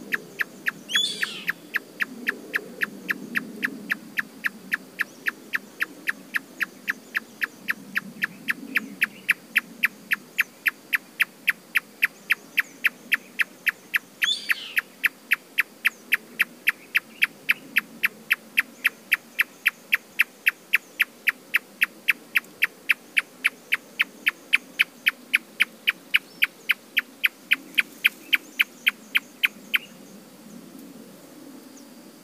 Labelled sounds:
Marsh Tapaculo (Scytalopus iraiensis)
- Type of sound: song